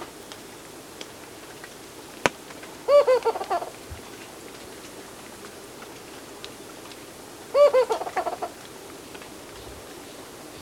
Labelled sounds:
Jocotoco Antpitta (Grallaria ridgelyi)